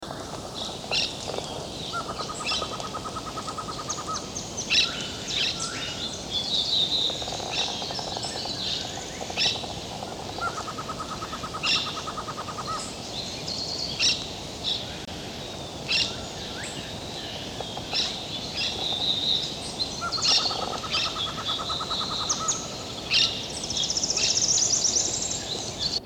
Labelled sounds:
Collared Antshrike (Thamnophilus bernardi)
- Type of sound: song
- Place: near Sozoranga, Loja, Ecuador
- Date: 1991-02-04
- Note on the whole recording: Previously published on AVoCet as AV10210. Certainty: 100%. ID determined by: not specifically indicated; recordist normally sees birds recorded and indicates if any question; matches XC cuts. GPS: Google Earth